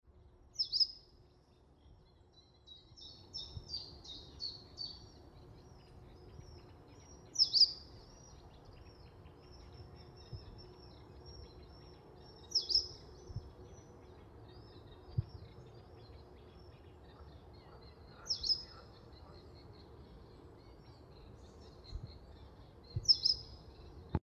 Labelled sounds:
White Wagtail (Motacilla alba)
- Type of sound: call
- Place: Gmina Pszczyna (near Pszczyna), pszczyński, śląskie, Poland
- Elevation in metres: 240
- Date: 2016-07-22 08:00